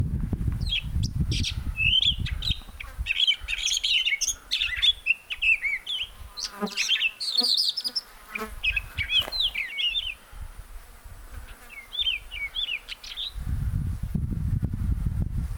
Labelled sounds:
Mocking Cliff Chat (Thamnolaea cinnamomeiventris)
- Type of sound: call
- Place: Mnt Everest NR slope, Mnt Everest NR, Harrismith, Free State, South Africa
- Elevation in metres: 1900
- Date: 2021-11-04 11:00